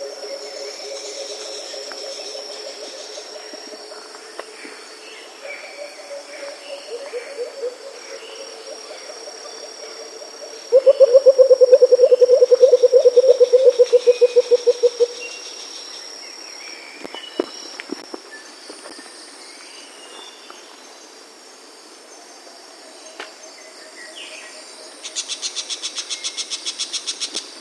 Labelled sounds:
Brown Shrike (Lanius cristatus)